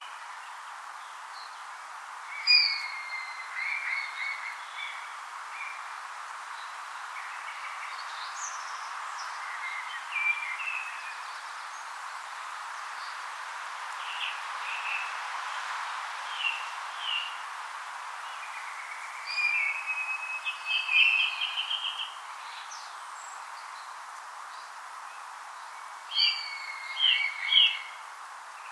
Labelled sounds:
Red Kite (Milvus milvus)
- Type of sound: call
- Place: South Oxfordshire District (near Stokenchurch), Oxfordshire, England, United Kingdom
- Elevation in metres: 260
- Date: 2014-05-13 18:30
- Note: Call by adult from a tree near the nest